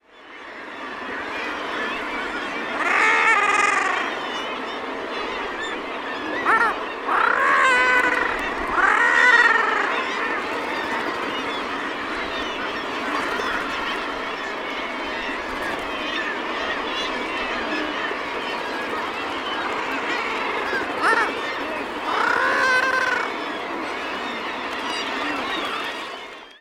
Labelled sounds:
Common Murre (Uria aalge)
- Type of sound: call
- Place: Vardo, Vardø, Finnmark, Norway
- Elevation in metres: 0
- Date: 2013-07-04 13:00